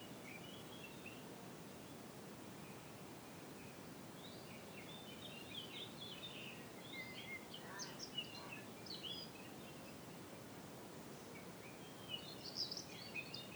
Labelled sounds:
Eurasian Blackcap (Sylvia atricapilla)
- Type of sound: song